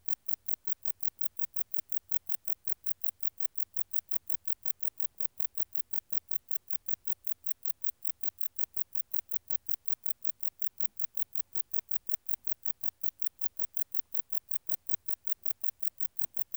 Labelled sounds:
Bog Bush-cricket (Metrioptera brachyptera)
- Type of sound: calling song
- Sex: male
- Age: adult
- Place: Pampelse zand, Netherlands
- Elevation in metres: 38
- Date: 1993-07-20
- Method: studio recording
- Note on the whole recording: lijn-ing., h.pass, 1m, na opwarmen onder lamp,12cm, 26,7°C, setting:8